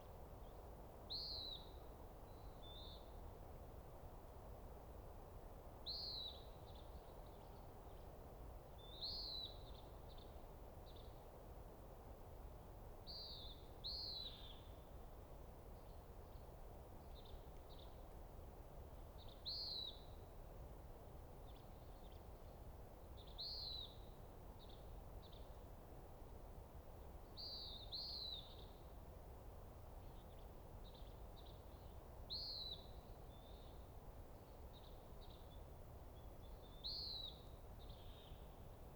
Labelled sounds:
Western Wood Pewee (Contopus sordidulus)
- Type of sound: call